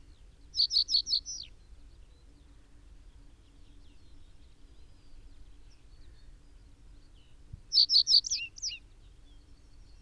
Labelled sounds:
Common Reed Bunting (Emberiza schoeniclus)
- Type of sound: song